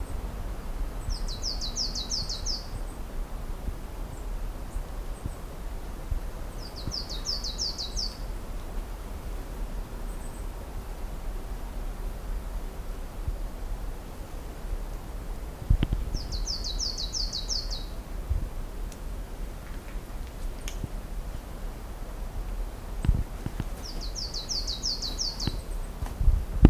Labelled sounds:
Coal Tit (Periparus ater)
- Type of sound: song
- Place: Xiulin Township, Hualien County, Taiwan
- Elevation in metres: 2700
- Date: 2022-08-30 10:50